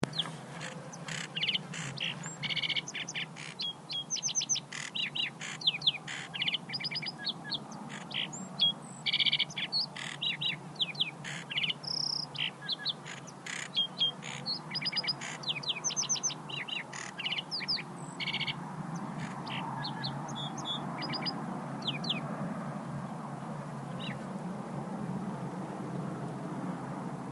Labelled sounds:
Lark Sparrow (Chondestes grammacus)
- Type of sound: song
- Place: Jct. of Needles Overlook Rd and US 191, San Juan Cty., Utah, United States
- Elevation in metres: 1800
- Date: 2012-07-01 14:15
- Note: Natural song from a bird by the parking area information gazebo for Canyonlands National Park. Filtered below 100 Hz to reduce wind and nearby highway noise